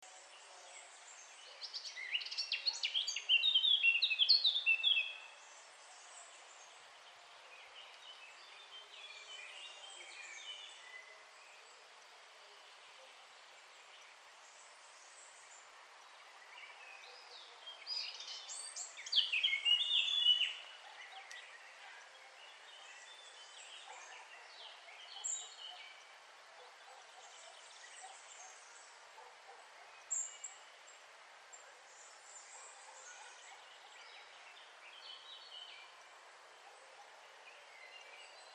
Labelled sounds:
Eurasian Blackcap (Sylvia atricapilla)
- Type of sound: song
- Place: Monte de Santa Luzia, Viana do Castelo, Portugal
- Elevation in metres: 200
- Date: 2015-06-21 09:34